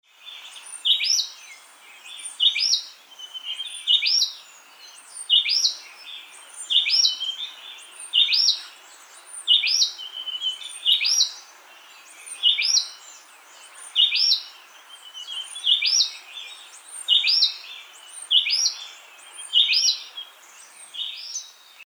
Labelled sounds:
Grey-breasted Wood Wren (Henicorhina leucophrys)
- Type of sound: song
- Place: Reserva Rio Blanco, Aguas de Manizales, Manizales, Colombia
- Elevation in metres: 2200
- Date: 2017-02-05 05:59